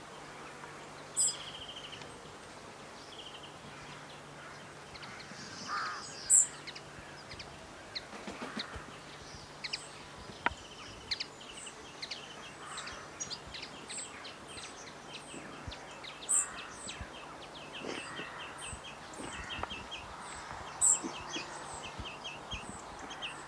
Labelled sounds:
Spotted Flycatcher (Muscicapa striata)